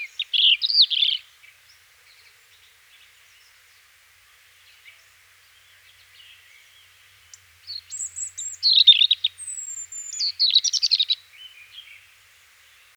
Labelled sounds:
European Robin (Erithacus rubecula)
- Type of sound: song